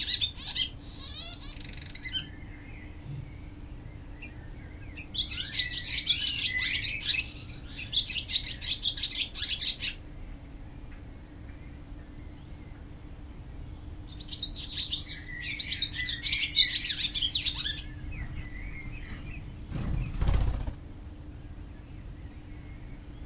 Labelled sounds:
Barn Swallow (Hirundo rustica)
- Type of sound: song